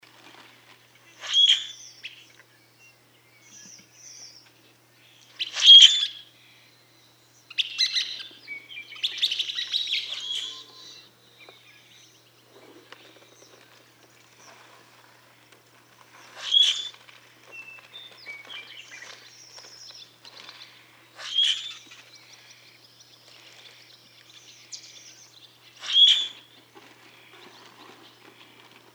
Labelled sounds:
Common Grackle (Quiscalus quiscula)
- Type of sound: song
- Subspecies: versicolor
- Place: Old Post No. 43 (near Fir Mountain), Division No. 3, Saskatchewan, Canada
- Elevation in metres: 850
- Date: 2014-06-08 07:18
- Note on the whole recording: from a perch, while flaring the tail and fluffing up a little first recording of this bird